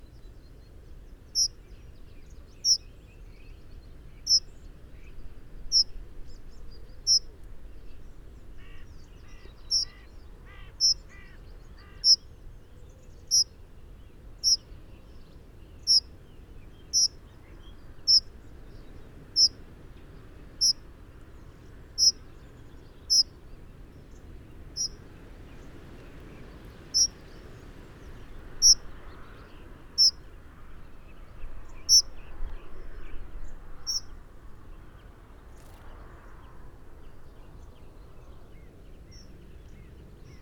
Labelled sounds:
Dunnock (Prunella modularis)
- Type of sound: call
- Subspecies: occidentalis
- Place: Ryedale District, (near Helperthorpe), North Yorkshire, England, United Kingdom
- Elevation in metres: 80
- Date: 2021-02-24 07:07